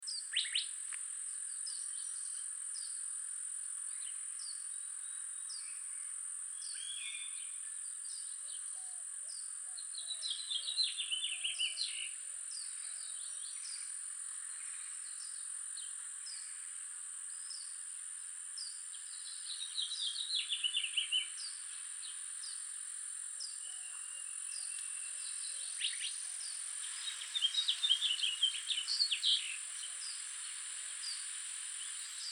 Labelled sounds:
Curve-billed Thrasher (Toxostoma curvirostre)
- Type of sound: call
- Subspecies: celsum
- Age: adult
- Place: San Bernardino National Wildlife Refuge, Cochise County, Arizona, United States
- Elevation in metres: 1100
- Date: 2022-05-23 12:08
- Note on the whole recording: not seen; louder after 1:16